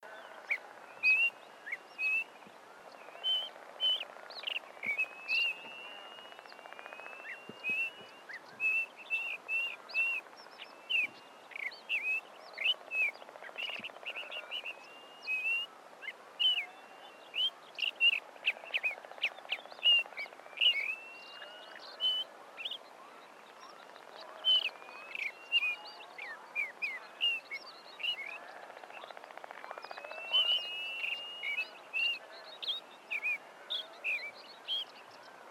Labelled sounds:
Ant-eating Chat (Myrmecocichla formicivora)
- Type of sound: song
- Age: adult
- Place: Emthanjeni Local Municipality, Bo-Karoo, Northern Cape, South Africa
- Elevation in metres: 1300
- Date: 2020-10-17 06:30
- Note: Birds seen singing from a fence post in the early morning while sheep and Eastern Clapper Larks are calling in the background